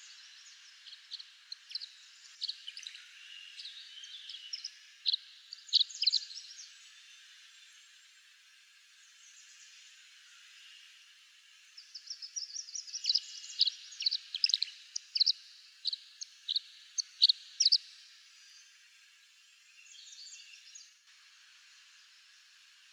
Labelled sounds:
Tree Swallow (Tachycineta bicolor)